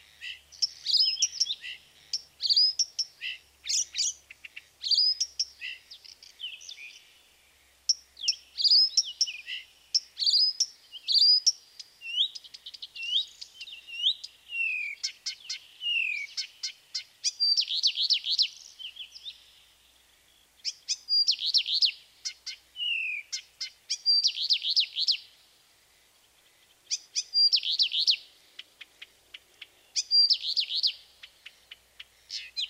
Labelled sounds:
Blyth's Reed Warbler (Acrocephalus dumetorum)
- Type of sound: song